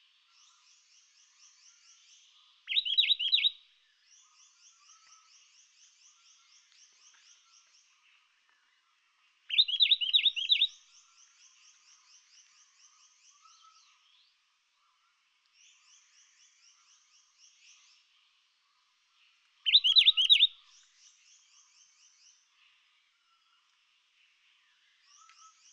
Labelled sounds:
Tawny-breasted Wren-Babbler (Spelaeornis longicaudatus)
- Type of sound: song